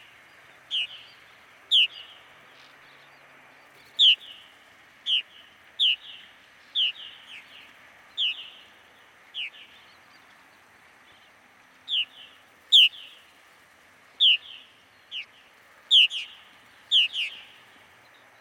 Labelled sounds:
Purple Martin (Progne subis)
- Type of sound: flight call